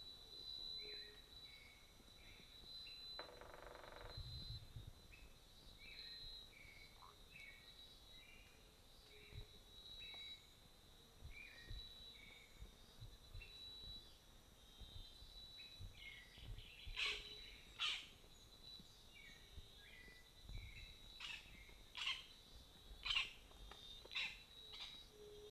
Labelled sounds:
Pale-crested Woodpecker (Celeus lugubris)